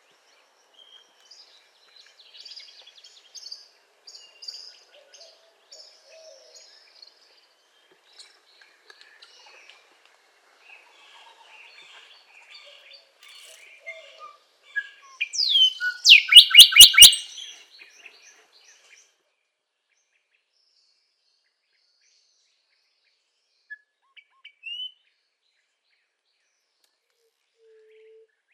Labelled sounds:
Sinaloa Wren (Thryophilus sinaloa)